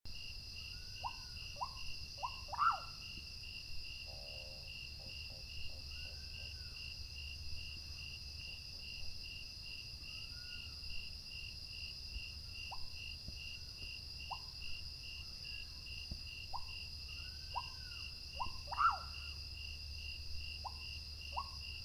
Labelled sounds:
Pauraque (Nyctidromus albicollis)
- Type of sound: call
- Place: Establecimiento Los Picazos, Tres Marias, Formosa, Argentina
- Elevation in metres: 60
- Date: 2011-08-06 19:40